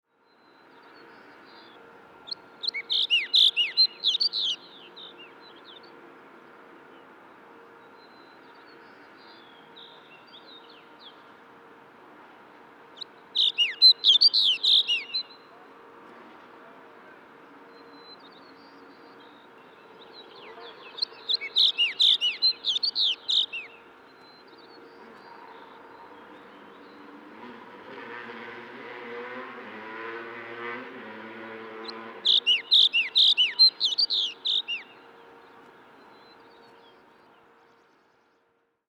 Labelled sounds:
Snow Bunting (Plectrophenax nivalis)
- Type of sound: song
- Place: Barrow, North Slope Borough, Alaska, United States
- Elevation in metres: 0
- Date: 2017-06-15 05:40